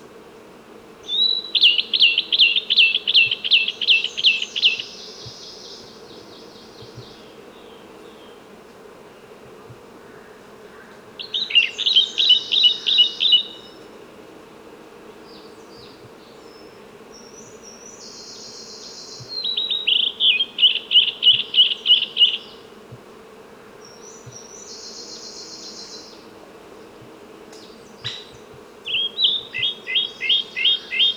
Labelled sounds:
Blue-and-white Flycatcher (Cyanoptila cyanomelana)
- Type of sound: song